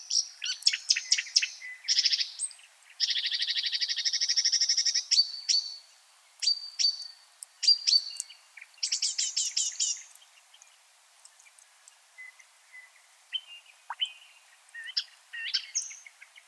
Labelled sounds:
Marsh Warbler (Acrocephalus palustris)
- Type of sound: song